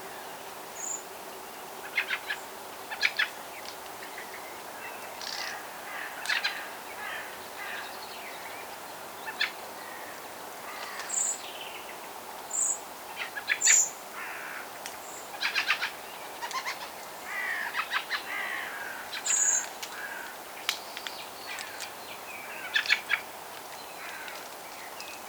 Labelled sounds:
Fieldfare (Turdus pilaris)
- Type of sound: call